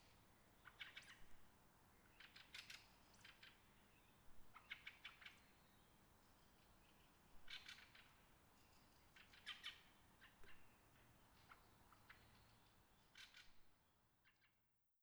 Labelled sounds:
Fieldfare (Turdus pilaris)
- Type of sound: call